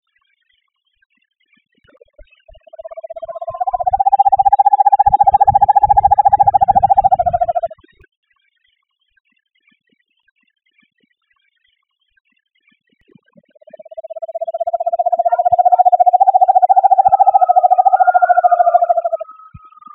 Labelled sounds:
Long-tufted Screech Owl (Megascops sanctaecatarinae)
- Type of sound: song
- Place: Hotel Veraneio Hampel, São Francisco de Paula, RS, Brazil
- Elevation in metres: 890
- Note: Male song. Amplified and noise reduced